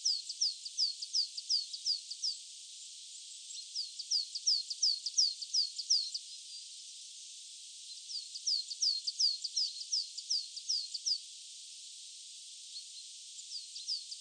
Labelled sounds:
Coal Tit (Periparus ater)
- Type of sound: song